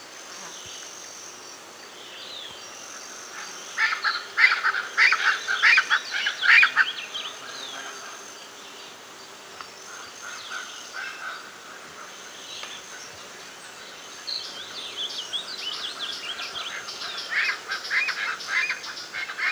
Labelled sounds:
East Brazilian Chachalaca (Ortalis araucuan)
- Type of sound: duet